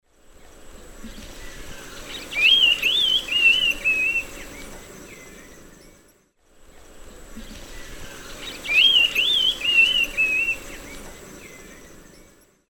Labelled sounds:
Rufous-browed Peppershrike (Cyclarhis gujanensis)
- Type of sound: song, alternate song
- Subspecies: virenticeps
- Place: Manabí: Río Ayampe, Ecuador
- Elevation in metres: 50